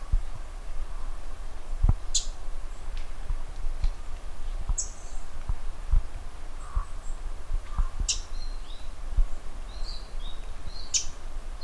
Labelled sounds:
Wilson's Warbler (Cardellina pusilla)